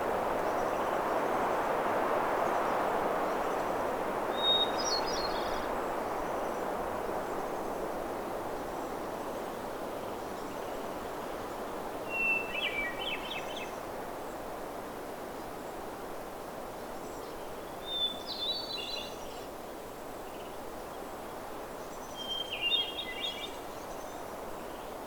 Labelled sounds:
Hermit Thrush (Catharus guttatus)
- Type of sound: song